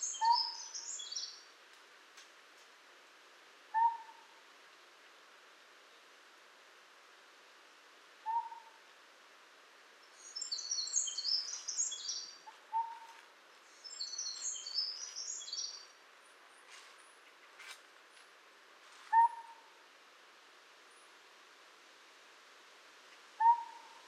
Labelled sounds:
Blue-throated Motmot (Aspatha gularis)
- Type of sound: call